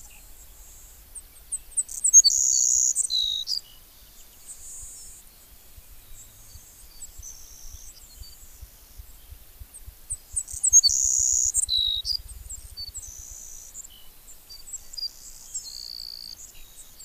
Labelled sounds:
Savannah Sparrow (Passerculus sandwichensis)
- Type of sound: song